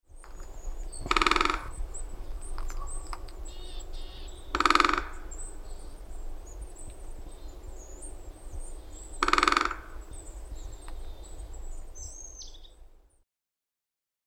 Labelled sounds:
Great Spotted Woodpecker (Dendrocopos major)
- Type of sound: drumming
- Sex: female
- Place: Gmina Lipowiec Kościelny, mławski, mazowieckie, Poland
- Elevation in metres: 150
- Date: 2017-01-23 12:00
- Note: Recordings (XC351729, XC351730, XC351731, XC352238, XC352369, XC352430, XC352433,XC352434, XC352436, XC352438, XC352439, XC354837, XC354838, XC354839, XC354840, XC354841, XC354842, XC354843) made in the winter territory of Great Spotted Woodpecker pair. Centre of the territory is a group of eight poplars in a coniferous forest (pine and larch) with addition of birches and willows. In poplars two hollows can be found. One male and two-three femals are observed in the territory. One of the females is a territorial female, she is accepted by the male (drumming and defending territory together). Female drums in a dry poplar branch